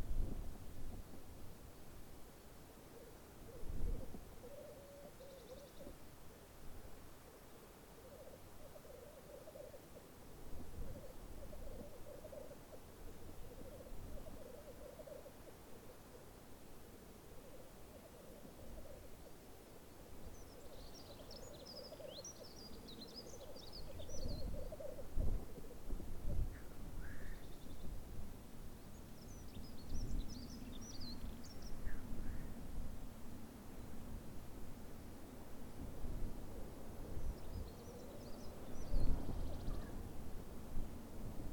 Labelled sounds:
Dunnock (Prunella modularis)
- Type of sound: song